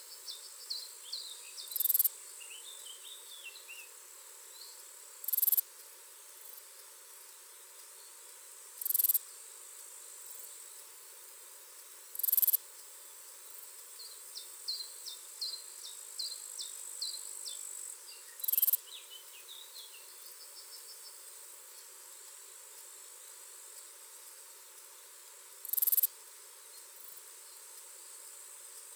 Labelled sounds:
Common Chiffchaff (Phylloscopus collybita)